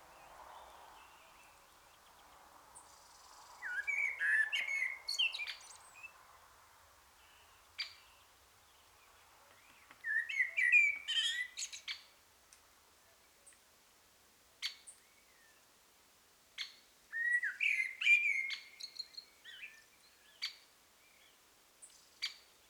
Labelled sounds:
Common Blackbird (Turdus merula)
- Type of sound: song